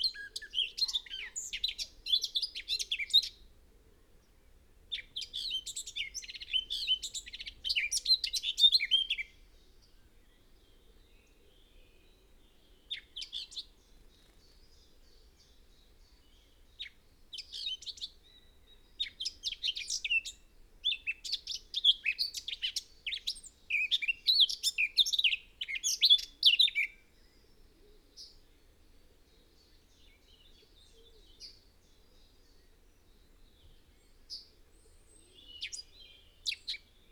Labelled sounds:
Eurasian Blackcap (Sylvia atricapilla)
- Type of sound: song